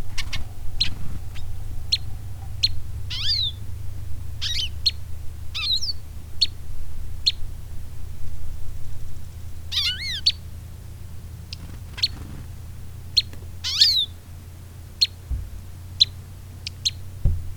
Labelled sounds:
Cordilleran Canastero (Asthenes modesta)
- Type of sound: call